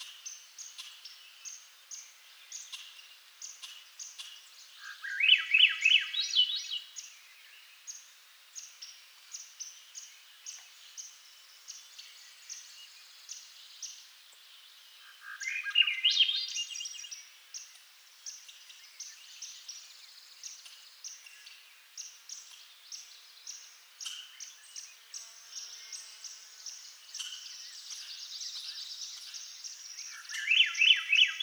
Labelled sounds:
Swainson's Thrush (Catharus ustulatus)
- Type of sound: song